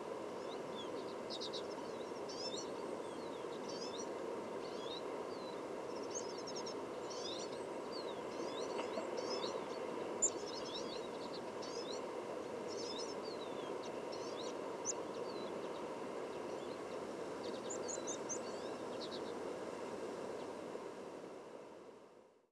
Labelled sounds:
Common Redpoll (Acanthis flammea)